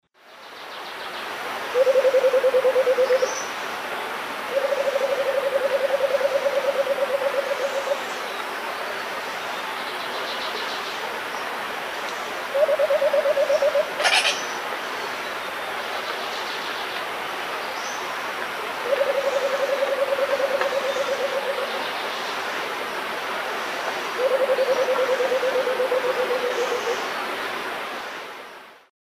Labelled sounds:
Red-headed Barbet (Eubucco bourcierii)
- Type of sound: call, song, song and call of several birds
- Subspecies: aequatorialis
- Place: Pichincha: lower Chiriboga road, Ecuador
- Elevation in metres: 800